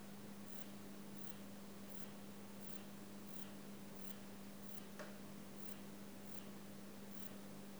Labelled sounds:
Werner's Bush-cricket (Rhacocleis werneri)
- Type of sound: calling song
- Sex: male
- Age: adult
- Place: Evia, environs of Katheni NE Halkida, Greece
- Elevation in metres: 300
- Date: 1986-08-24
- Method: studio recording
- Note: Filename: ptwe8603_250.wav; light: position-detection lamp; tape no.: R86-7; unbeklebt; in 10x10x10cm Plastikkaefig, Rand